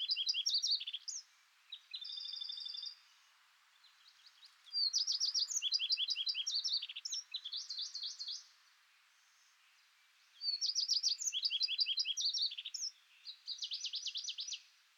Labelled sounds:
Yellow-throated Bunting (Emberiza elegans)
- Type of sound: song